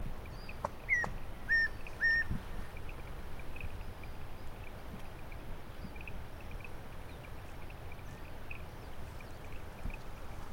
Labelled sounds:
Tawny Antpitta (Grallaria quitensis)
- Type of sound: song
- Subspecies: quitensis
- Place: Cerro de Arcos (Hillstar site), Manu, Saraguro, Loja, Ecuador
- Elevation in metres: 3600
- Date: 2020-01-26 07:46
- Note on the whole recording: With a distant Black-billed Shrike-Tyrant